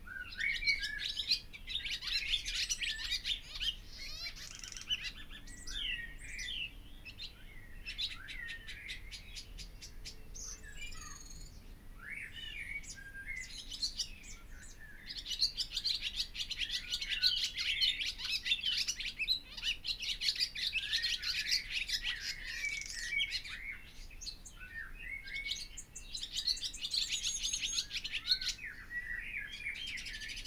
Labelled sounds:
Barn Swallow (Hirundo rustica)
- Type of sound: song